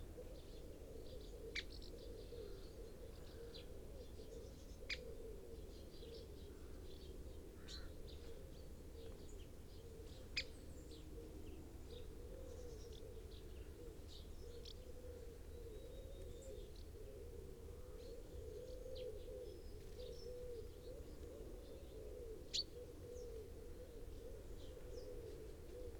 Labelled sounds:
Great Spotted Woodpecker (Dendrocopos major)
- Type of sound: call
- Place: Ryedale District (near West Lutton), North Yorkshire, England, United Kingdom
- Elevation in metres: 100
- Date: 2015-09-06 07:49
- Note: Great spotted woodpecker call ... not filtered ... parabolic